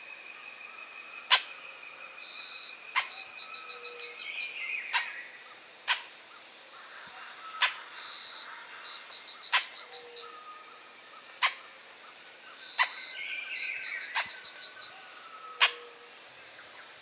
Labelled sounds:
Peruvian Recurvebill (Syndactyla ucayalae)
- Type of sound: call